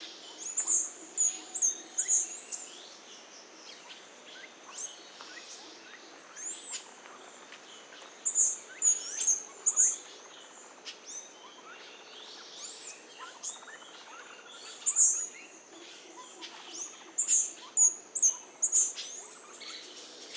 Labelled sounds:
Rufous-tailed Hummingbird (Amazilia tzacatl)
- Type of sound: song
- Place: Cahuita, Limón Province, Costa Rica
- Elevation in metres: 10
- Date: 2018-02-27 06:30